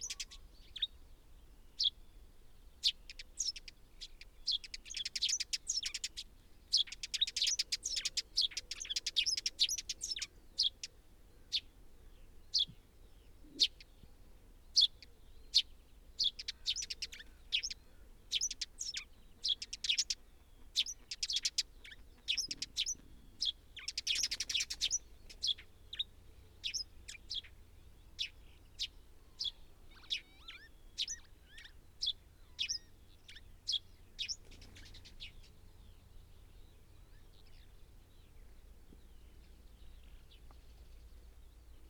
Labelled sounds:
Eurasian Tree Sparrow (Passer montanus)
- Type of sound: call